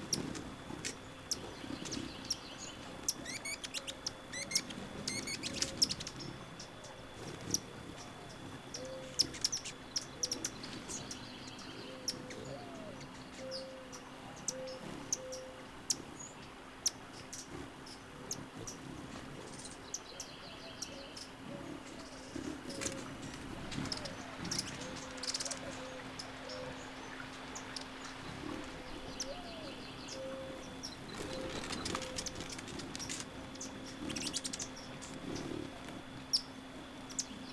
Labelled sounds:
Rivoli's Hummingbird (Eugenes fulgens)
- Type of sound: call